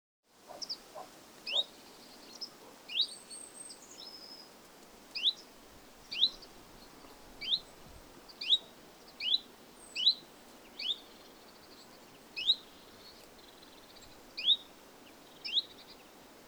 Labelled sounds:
Common Chiffchaff (Phylloscopus collybita)
- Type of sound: call
- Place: Gmina Dzierzgowo, Mława County, Masovian Voivodeship, Poland
- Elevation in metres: 140
- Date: 2020-10-05 09:00